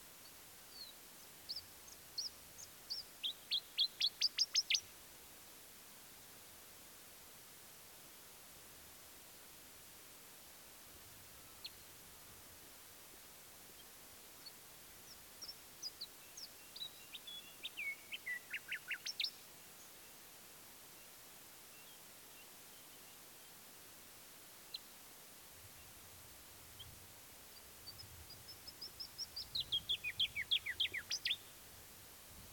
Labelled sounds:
Noisy Scrubbird (Atrichornis clamosus)
- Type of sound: song
- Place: Arpenteur Nature Reserve, Cheynes Beach, Western Australia, Australia
- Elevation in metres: 30
- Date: 2024-01-24 07:30
- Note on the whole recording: A bird calling from a line of taller vegetation in the heath